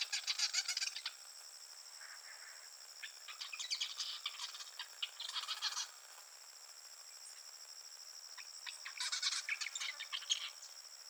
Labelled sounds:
Marsh Wren (Cistothorus palustris)
- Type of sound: subsong